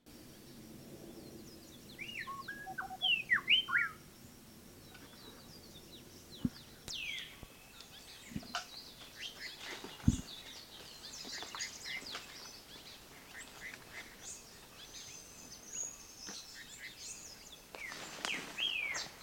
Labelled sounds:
Black-bellied Wren (Pheugopedius fasciatoventris)
- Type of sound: duet
- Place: Caldas, Norcasia, Corregimiento de Norcasia-La Acacia-Campamento Miel 1, Colombia
- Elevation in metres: 571
- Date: 1994-03-16